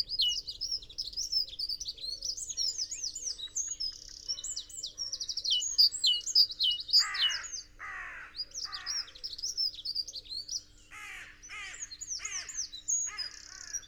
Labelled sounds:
Great Tit (Parus major)